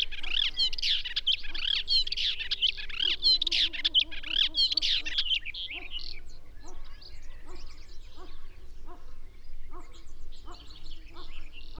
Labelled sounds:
Upcher's Warbler (Hippolais languida)
- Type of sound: song